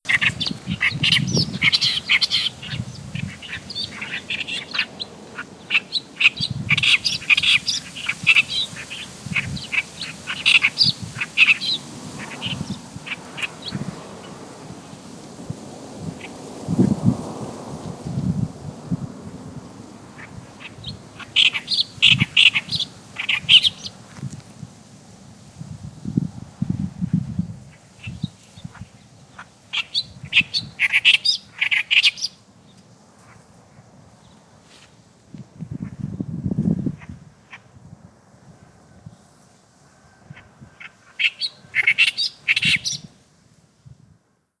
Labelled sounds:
Clamorous Reed Warbler (Acrocephalus stentoreus)
- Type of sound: song
- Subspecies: brunnescens
- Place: Karaulbazar District, Bukhara Province, Uzbekistan
- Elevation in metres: 220
- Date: 2015-05-22 14:00